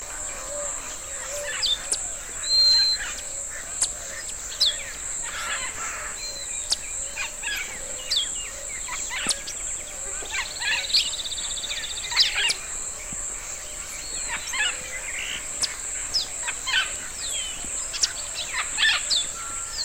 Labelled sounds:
Grey Seedeater (Sporophila intermedia)
- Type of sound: song
- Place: Rio Sarare/Rio Burguita, Apure 0 -, Venezuela
- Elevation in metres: 100
- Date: 1996-12-29 07:00